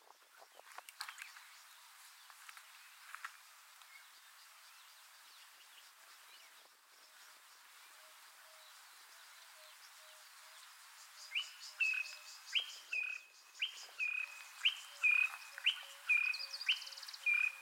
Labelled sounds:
Greater Honeyguide (Indicator indicator)
- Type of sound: call